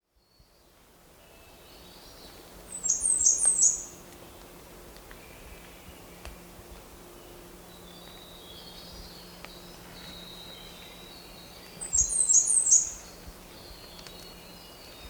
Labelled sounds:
American Redstart (Setophaga ruticilla)
- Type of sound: song
- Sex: male
- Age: adult
- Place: Boy Scout Rd, Franklin Co, Maine, United States
- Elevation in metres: 460
- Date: 2017-06-10 6:10